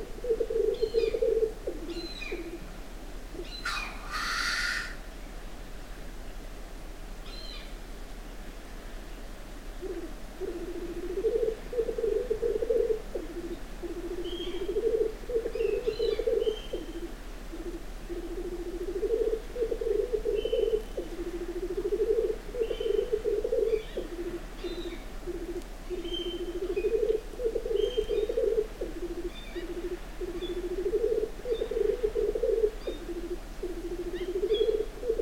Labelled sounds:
Black Grouse (Lyrurus tetrix)